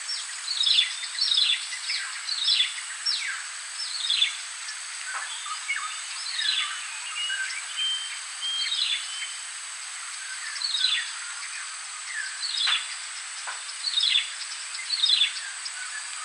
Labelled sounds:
Yellow-bellied Prinia (Prinia flaviventris)
- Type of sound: song
- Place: Pulau Ubin, Singapore
- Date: 2018-02-13 10:21
- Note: Multiple individuals in the area. Possibly indolving the same bird(s) as the other recording from this site a few minutes apart uploaded by me